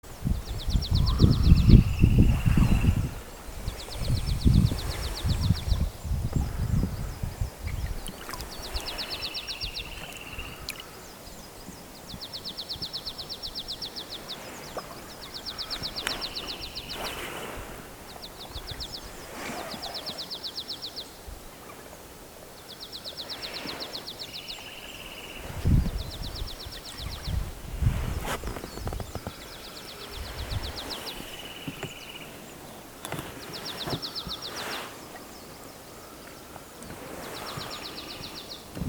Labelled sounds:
Marsh Tit (Poecile palustris)
- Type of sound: call
- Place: Volzhsky District, Mari El Republic, Russian Federation
- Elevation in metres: 80
- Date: 2015-04-05 09:00
- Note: Евтух Г.Ю., Редькин Я.А. 2018. Европейские расы черноголовой гаички фауны России и сопредельных регионов // 1-й Всероссийский орнитол. конгресс: Тез. докл. Тверь: 103